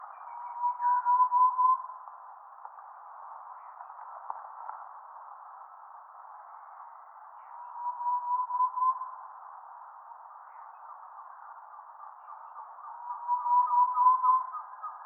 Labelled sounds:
Thrush-like Antpitta (Myrmothera campanisona)
- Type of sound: song
- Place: Cristalino Jungle Lodge, MT, Brazil
- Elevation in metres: 260
- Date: 2017-08-17 08:00